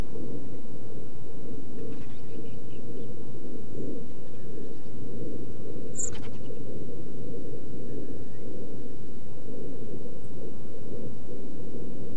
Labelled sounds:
Common Blackbird (Turdus merula)
- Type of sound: flight call
- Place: Tacumshane, Wexford, County Wexford, Ireland
- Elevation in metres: 0
- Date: 2021-12-18 08:00